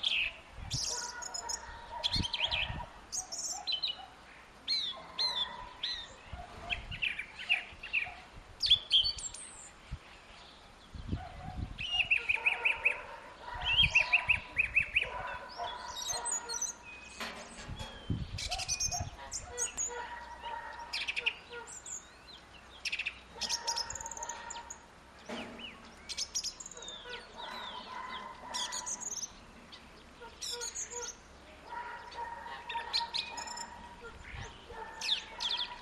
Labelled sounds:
Song Thrush (Turdus philomelos)
- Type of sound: song